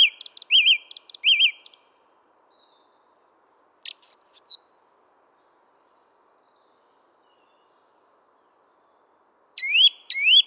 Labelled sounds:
Song Thrush (Turdus philomelos)
- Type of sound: song